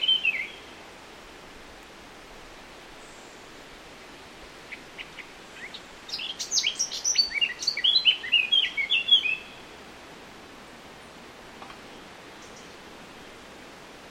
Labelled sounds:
Eurasian Blackcap (Sylvia atricapilla)
- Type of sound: song